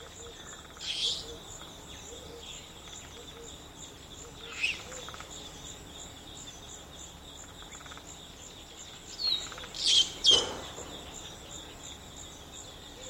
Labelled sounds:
Red-bellied Parrot (Poicephalus rufiventris)
- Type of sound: call, song
- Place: Buffalo Springs and Samburu Reserves, Isiolo, Kenya
- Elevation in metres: 850
- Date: 2015-04-05 08:00
- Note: Breeding pair. Seen entering tree hole repeatedly. Relatively common in Samburu